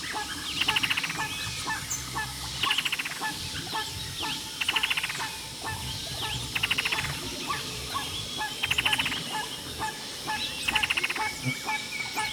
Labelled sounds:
Crested Guan (Penelope purpurascens)
- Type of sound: song